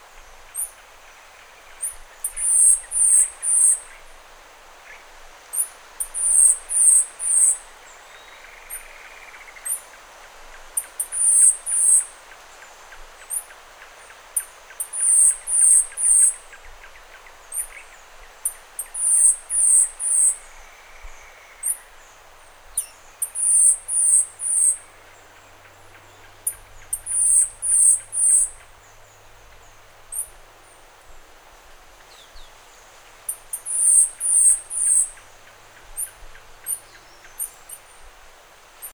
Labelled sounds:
Pectoral Sparrow (Arremon taciturnus)
- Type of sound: canto